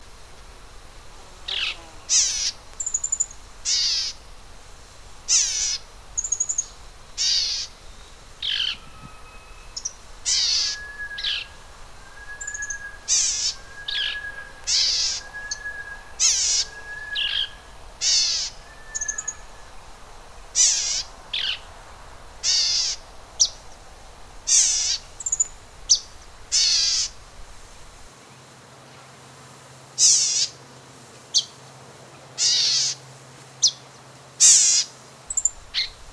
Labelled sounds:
White-lored Gnatcatcher (Polioptila albiloris)
- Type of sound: call
- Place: Tehuantepec, Oaxaca, Mexico
- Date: 2001-03-16 09:30
- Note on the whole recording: ID certainty 100%. (Archiv. tape 123 side A track 53 seq. A)